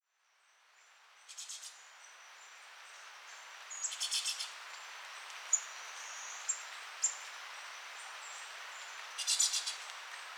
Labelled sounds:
Ochre-breasted Tanager (Chlorothraupis stolzmanni)
- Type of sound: call
- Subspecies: dugandi
- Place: Reserva Natural río Ñambí, Vereda el Barro, Altaquer, Barbacoas, Nariño., Colombia
- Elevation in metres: 1400
- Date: 2014-01-25 11:40